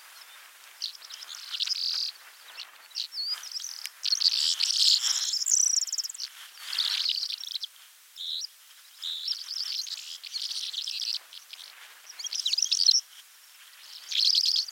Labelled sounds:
Calandra Lark (Melanocorypha calandra)